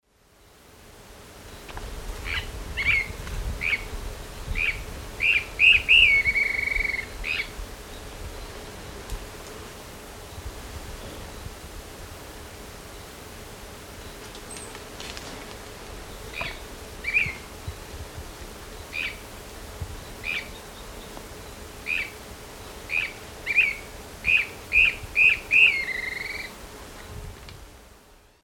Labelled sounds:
Dusky-capped Flycatcher (Myiarchus tuberculifer)
- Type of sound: alarm call, call, agitated calls
- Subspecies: atriceps
- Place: Loja: Bosque de Hanne, 2 km WSW Utuana, Ecuador
- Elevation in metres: 2500